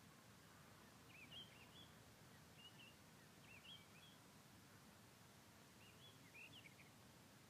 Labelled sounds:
Cape Robin-Chat (Cossypha caffra)
- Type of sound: song
- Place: Stellenbosch, Cape Winelands, Western Cape, South Africa
- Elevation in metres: 130
- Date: 2016-01-11 09:00